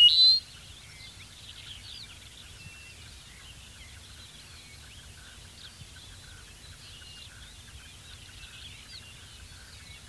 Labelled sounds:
Dupont's Lark (Chersophilus duponti)
- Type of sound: song